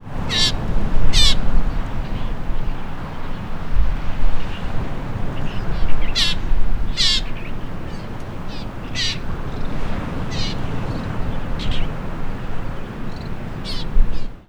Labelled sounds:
Espanola Mockingbird (Mimus macdonaldi)
- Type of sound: call
- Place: Espanola, Galapagos, Ecuador
- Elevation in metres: 120
- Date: 2024-02-27 16:27